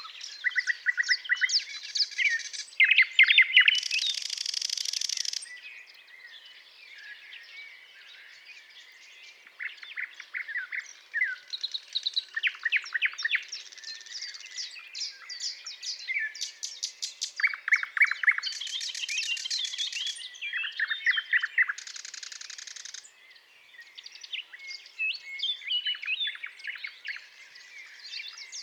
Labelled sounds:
Thrush Nightingale (Luscinia luscinia)
- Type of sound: song